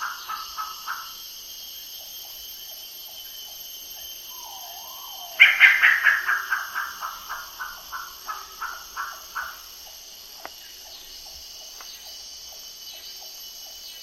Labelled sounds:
Malayan Peacock-Pheasant (Polyplectron malacense)
- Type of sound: song